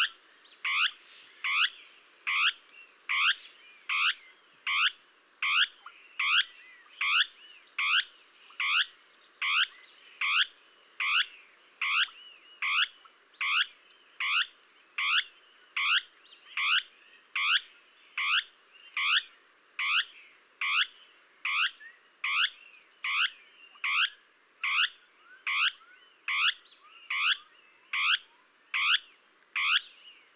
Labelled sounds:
Dusky Tapaculo (Scytalopus fuscus)
- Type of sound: song